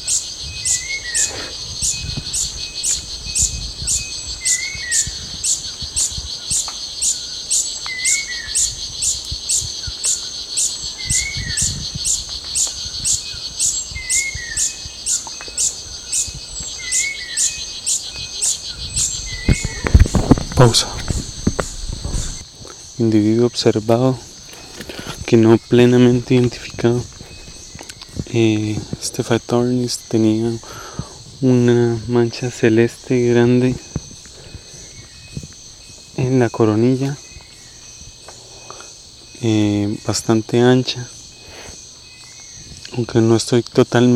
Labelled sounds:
Long-billed Hermit (Phaethornis longirostris)
- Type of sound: song